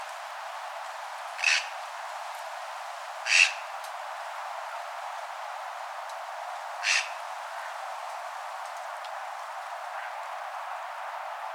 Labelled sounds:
White-throated Magpie-Jay (Calocitta formosa)
- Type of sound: call
- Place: Puerto Arista, Chiapas, Mexico
- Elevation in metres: 3
- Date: 2006-01-07 10:30